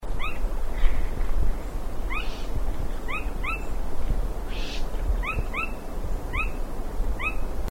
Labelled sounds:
Blackish Tapaculo (Scytalopus latrans)
- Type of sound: song
- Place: Municipio de Guayabetal, Colombia
- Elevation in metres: 2000
- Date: 2009-12-25 07:00